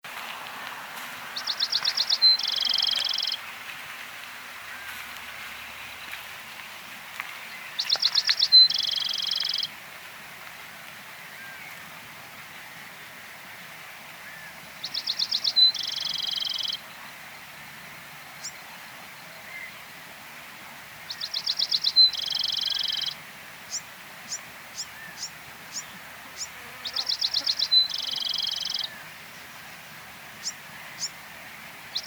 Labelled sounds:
Bewick's Wren (Thryomanes bewickii)
- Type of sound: song
- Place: Warm Springs Natural Area, Clark County, Nevada, United States
- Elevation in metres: 550
- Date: 2019-04-27 09:30
- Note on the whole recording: About 30ft away in mixed mesquite and quail bush, same individual as XC475176